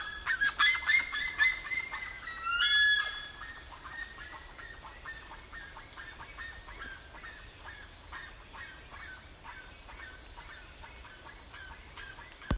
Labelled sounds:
Cauca Guan (Penelope perspicax)
- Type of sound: call
- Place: SFF Otun-Quimbaya, Risaralda, Colombia
- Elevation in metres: 1900
- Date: 2016-12-04 07:30